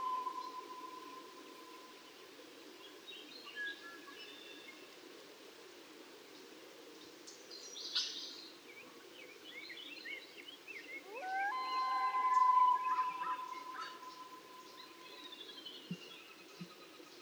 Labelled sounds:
Common Loon (Gavia immer)
- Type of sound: call